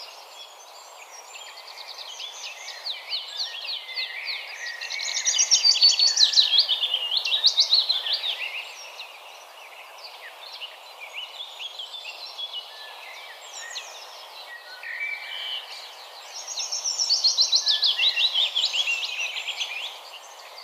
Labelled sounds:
Willow Warbler (Phylloscopus trochilus)
- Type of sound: song